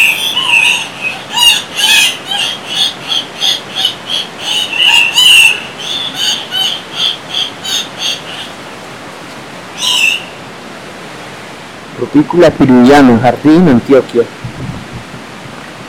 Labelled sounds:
Andean Cock-of-the-rock (Rupicola peruvianus)
- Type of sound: song